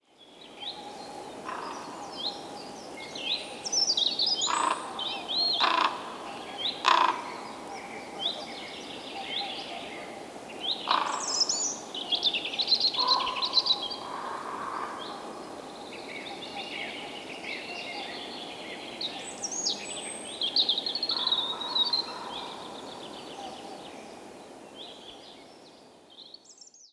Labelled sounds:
Northern Raven (Corvus corax)
- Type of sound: call
- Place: Sipoonkorpi, Sipoo, Uusimaa, Finland
- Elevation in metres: 40
- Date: 2020-04-24 06:30